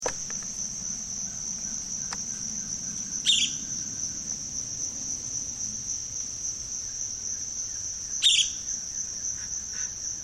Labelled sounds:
Boat-billed Flycatcher (Megarynchus pitangua)
- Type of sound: call
- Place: Tocantins, Brazil
- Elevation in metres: 220
- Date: 2009-02-24 09:00